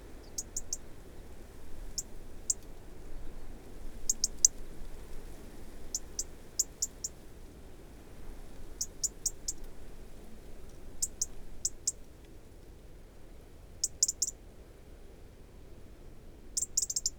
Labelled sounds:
European Robin (Erithacus rubecula)
- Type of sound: call
- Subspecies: melophilus
- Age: adult
- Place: Ryedale District (near West Lutton), North Yorkshire, England, United Kingdom
- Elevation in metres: 100
- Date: 2021-10-24 08:06
- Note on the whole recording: Robin call ... not edited ... background noise